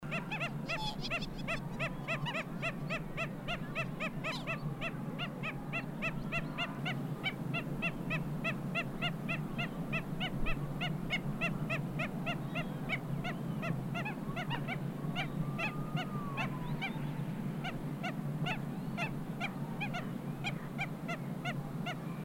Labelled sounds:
White-backed Stilt (Himantopus melanurus)
- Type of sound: call
- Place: Parque Nove de Julho, São Paulo, São Paulo, Brazil
- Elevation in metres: 750
- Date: 2010-09-12 16:00
- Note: FNJV 30333